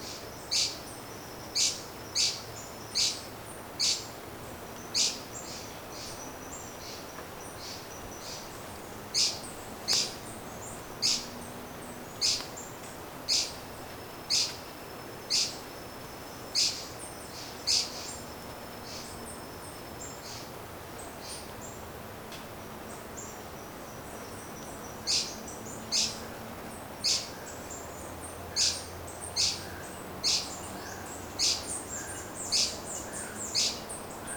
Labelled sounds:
White-whiskered Hermit (Phaethornis yaruqui)
- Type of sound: song